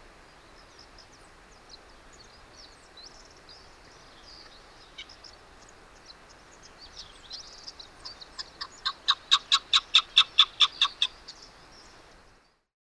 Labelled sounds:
Chukar Partridge (Alectoris chukar)
- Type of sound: call